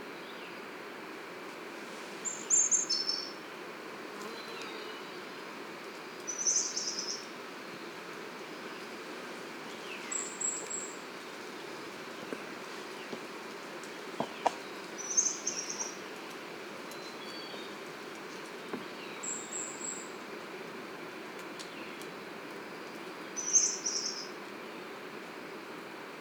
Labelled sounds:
Snowy-browed Flycatcher (Ficedula hyperythra)
- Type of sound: song